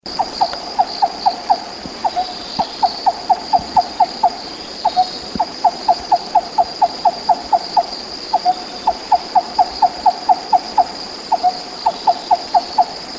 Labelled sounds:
Mountain Barbet (Psilopogon monticola)
- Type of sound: song
- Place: Rafflesia Information Centre, Crocker Range, Sabah, Borneo, Malaysia
- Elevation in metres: 1200
- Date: 2009-08-11
- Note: Recorded just down the road from the center